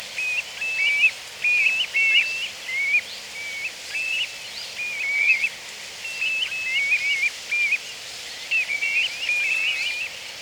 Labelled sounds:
Common Ringed Plover (Charadrius hiaticula)
- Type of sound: call
- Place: Nordfriesland (near Tönning), Schleswig-Holstein, Germany
- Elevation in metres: 0
- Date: 2023-08-24 18:30